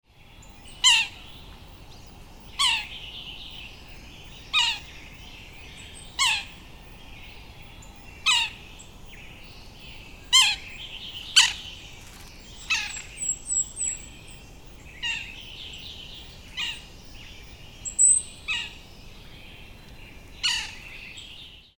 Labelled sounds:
Red-breasted Sapsucker (Sphyrapicus ruber)
- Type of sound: call
- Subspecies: ruber
- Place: Cougar Mountain, King Co., WA, United States
- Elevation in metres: 411
- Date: 2009-07-08 8:31